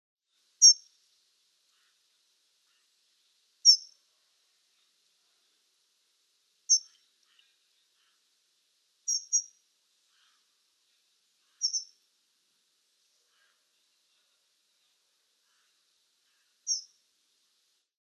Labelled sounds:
Dunnock (Prunella modularis)
- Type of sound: alarm call, call
- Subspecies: modularis
- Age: adult
- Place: Warszawa, Wisła przy ul. Odkryta, Poland
- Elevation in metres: 80
- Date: 2020-10-11 16:00